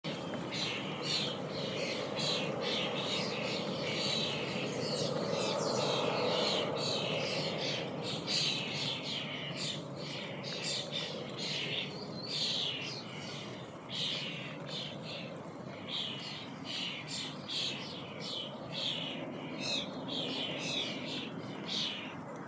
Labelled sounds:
Common Starling (Sturnus vulgaris)
- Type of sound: flight call
- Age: adult
- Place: WWT London Wetland Centre (near London), Greater London, England, United Kingdom
- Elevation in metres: 0
- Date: 2021-05-19 06:43